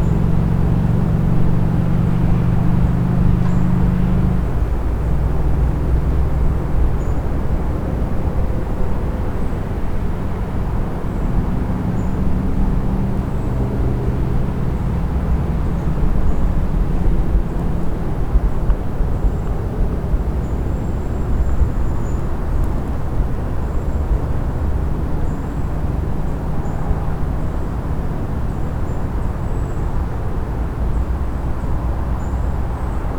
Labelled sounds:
Cooper's Hawk (Accipiter cooperii)